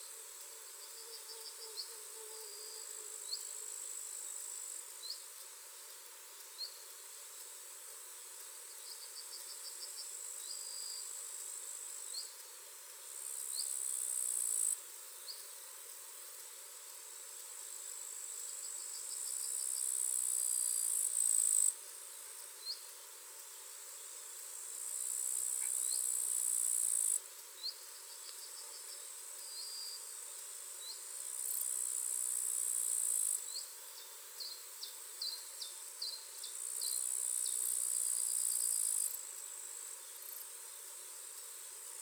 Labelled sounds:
Common Chiffchaff (Phylloscopus collybita)